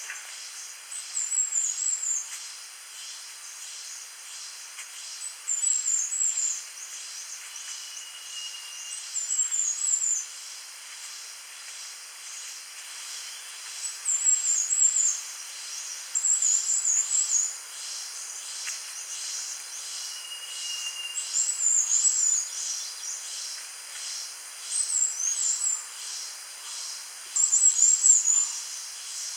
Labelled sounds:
Chestnut-crowned Warbler (Phylloscopus castaniceps)
- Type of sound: song